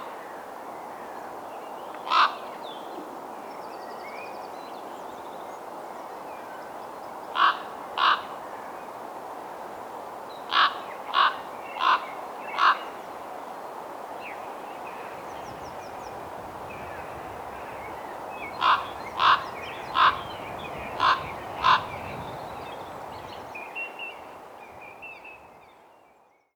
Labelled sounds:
Northern Raven (Corvus corax)
- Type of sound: call